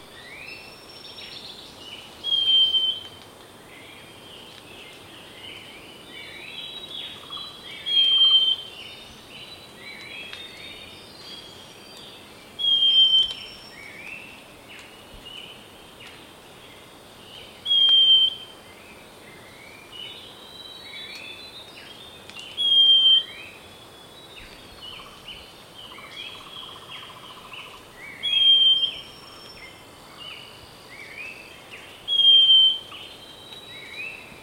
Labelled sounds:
Eyebrowed Wren-Babbler (Napothera epilepidota)
- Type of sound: alarm call, call
- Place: Gede Pangrango National Park, West Java Province, Java, Indonesia
- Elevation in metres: 1700
- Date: 2015-03-01 06:00